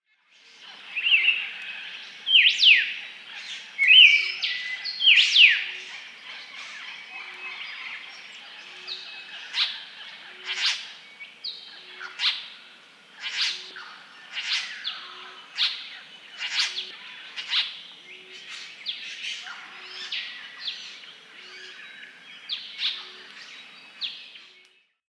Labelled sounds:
Black-faced Monarch (Monarcha melanopsis)
- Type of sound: call, song
- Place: Burralow Creek Campground, Blue Mountains, Australia
- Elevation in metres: 320
- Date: 2017-10-15 16:00
- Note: Song followed by calls